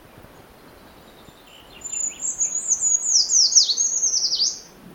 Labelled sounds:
Eurasian Treecreeper (Certhia familiaris)
- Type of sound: song
- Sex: male
- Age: adult
- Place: Bois-d'Amont, Jura, Bourgogne-Franche-Comté, France
- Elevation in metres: 1100
- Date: 2019-04-20 10:00